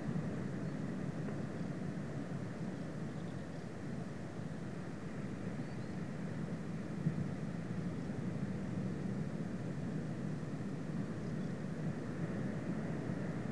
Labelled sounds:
Common Sandpiper (Actitis hypoleucos)
- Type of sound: nocturnal flight call